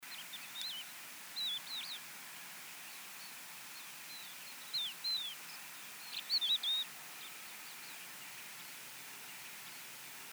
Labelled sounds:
Crested Lark (Galerida cristata)
- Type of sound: song
- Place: Hullatal Ahwass, Sabya, Jazan Province, Saudi Arabia
- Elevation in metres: 60
- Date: 2021-12-06 07:08